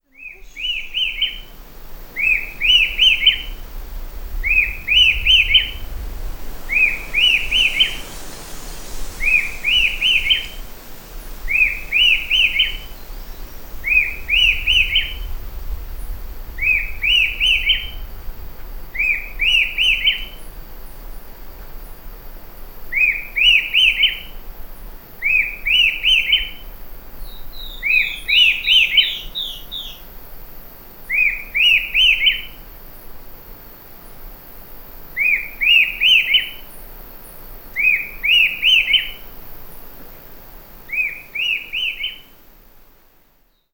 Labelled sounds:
Rufous-tailed Attila (Attila phoenicurus)
- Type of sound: song
- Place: Praia Grande, Praia Grande, Santa Catarina, Brazil
- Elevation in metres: 550
- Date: 2016-03-06 07:55
- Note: ID 100% certain; filter: noise reduction; mountain forest; 6m from mic. Same individual from recording XC308413. Recorded with ZOOM H5n and Sennheiser ME66 shotgun mic